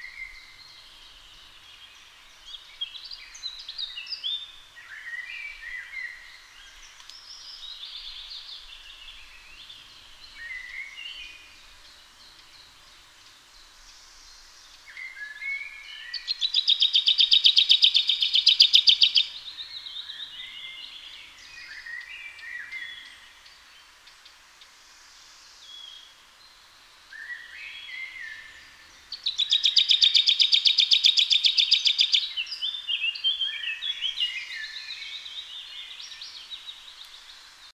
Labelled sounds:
Common Chaffinch (Fringilla coelebs)